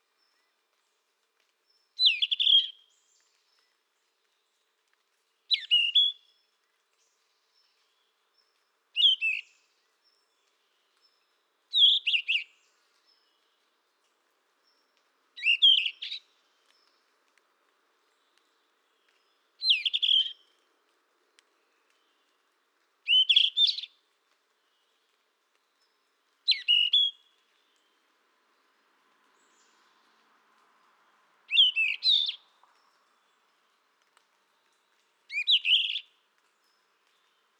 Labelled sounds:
Yellow-rumped Flycatcher (Ficedula zanthopygia)
- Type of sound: song